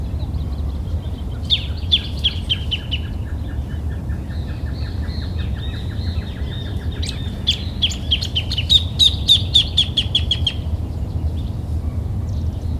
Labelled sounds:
Greater Thornbird (Phacellodomus ruber)
- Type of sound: song
- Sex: female, male
- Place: Victoria, Entre Ríos, Argentina
- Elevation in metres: 10
- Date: 2017-09-20 10:30